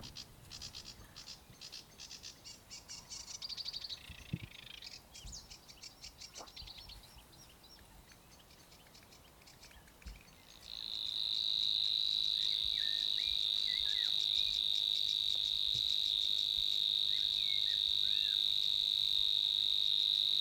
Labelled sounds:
Savi's Warbler (Locustella luscinioides)
- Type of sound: song